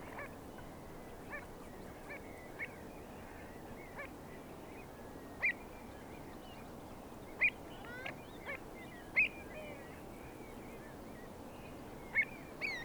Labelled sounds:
Gadwall (Mareca strepera)
- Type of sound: call